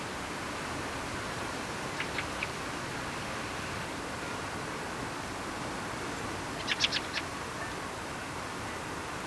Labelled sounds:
Fieldfare (Turdus pilaris)
- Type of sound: call, flight call
- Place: Arrondissement de Prades (near Sauto), Pyrénées-Orientales, Occitanie, France
- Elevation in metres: 1600
- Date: 2023-11-03 08:13